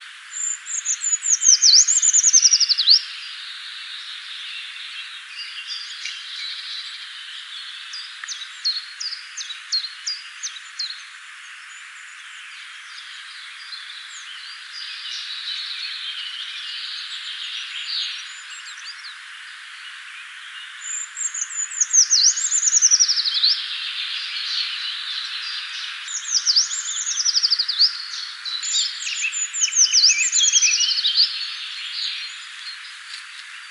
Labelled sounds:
Eurasian Treecreeper (Certhia familiaris)
- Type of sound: song
- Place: Siebentischwald, Augsburg, Bavarian Swabia, Bavaria, Germany
- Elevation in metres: 500
- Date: 2011-04-11